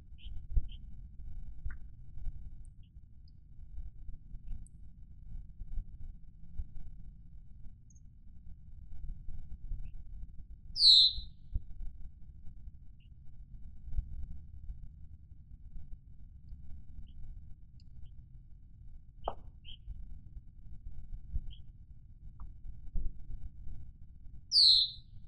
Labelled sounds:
Blue Whistling Thrush (Myophonus caeruleus)
- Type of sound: call